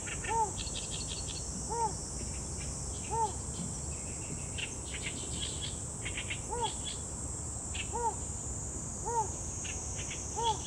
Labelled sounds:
Yellow Bittern (Ixobrychus sinensis)
- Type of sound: song